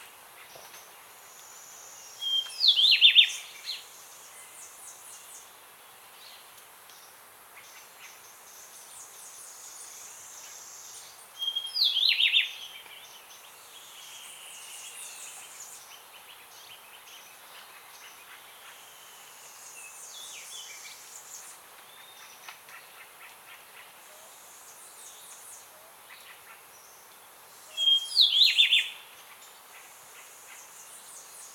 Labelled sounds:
Speckle-breasted Wren (Pheugopedius sclateri)
- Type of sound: song
- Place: Colibri Trail, Rio Ayampe Reserve, Manabí Province, Ecuador
- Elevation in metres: 30
- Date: 2021-12-24 09:00